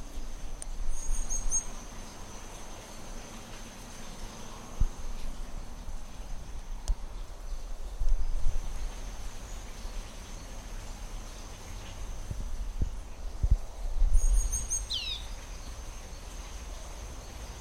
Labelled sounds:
Orange-bellied Euphonia (Euphonia xanthogaster)
- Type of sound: Song